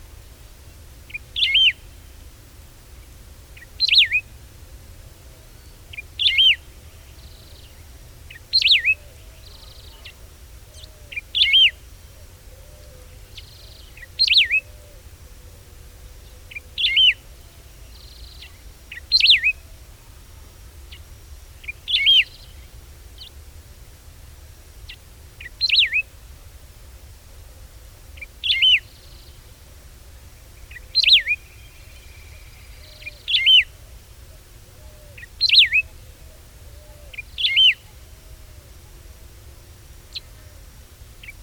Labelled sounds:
Wedge-tailed Grass Finch (Emberizoides herbicola)
- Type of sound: song